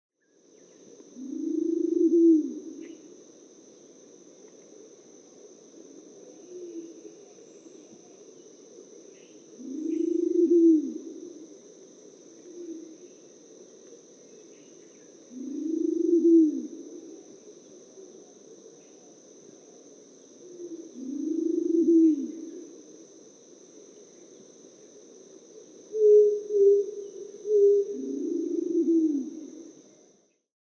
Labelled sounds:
Green Imperial Pigeon (Ducula aenea)
- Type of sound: song
- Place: Kudawa area, Sri Lanka
- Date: 2016-03-31 8:00